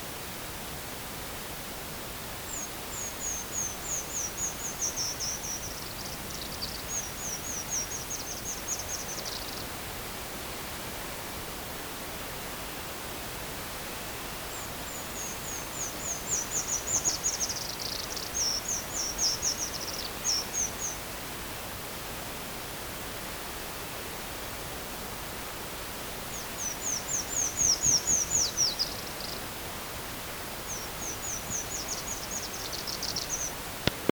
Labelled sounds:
Stripe-throated Jery (Neomixis striatigula)
- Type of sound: song